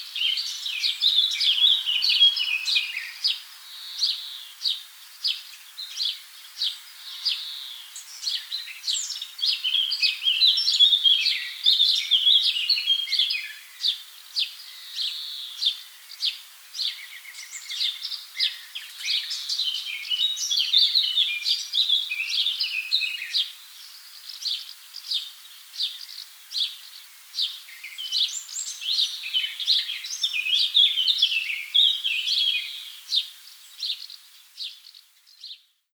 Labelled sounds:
Eurasian Blackcap (Sylvia atricapilla)
- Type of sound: song